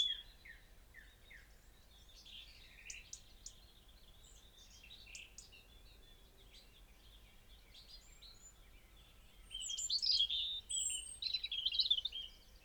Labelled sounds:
European Robin (Erithacus rubecula)
- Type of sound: song